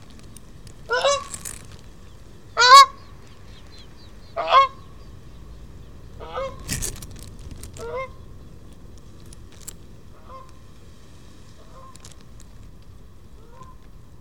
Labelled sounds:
Canada Goose (Branta canadensis)
- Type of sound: flight call, nocturnal flight call
- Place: Great Britain (near Hunmanby), North Yorkshire, England, United Kingdom
- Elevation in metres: 60
- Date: 2020-10-14 22:00